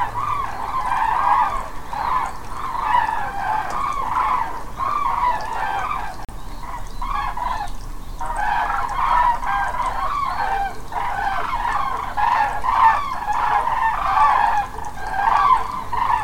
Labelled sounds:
Common Crane (Grus grus)